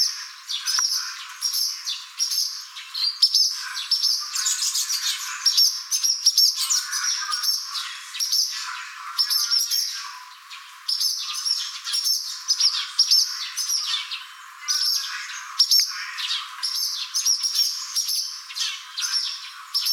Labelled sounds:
Barn Swallow (Hirundo rustica)
- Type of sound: alarm call